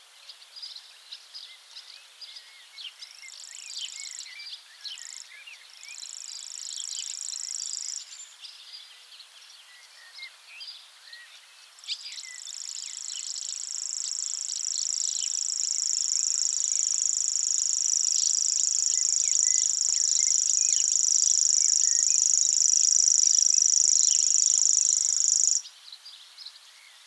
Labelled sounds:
Common Grasshopper Warbler (Locustella naevia)
- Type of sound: song